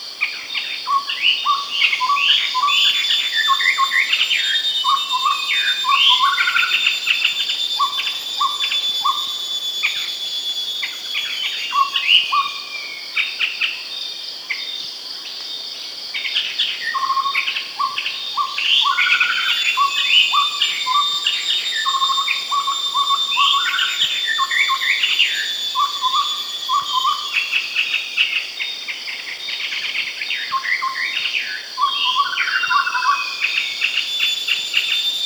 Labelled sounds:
Chestnut-rumped Babbler (Stachyris maculata)
- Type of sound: song
- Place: Peninsular Malaysia (near Simpang Pertang), Negeri Sembilan, Malaysia
- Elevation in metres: 120
- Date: 1984-08-07 07:30
- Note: A few birds in lower and middle storey at forest edge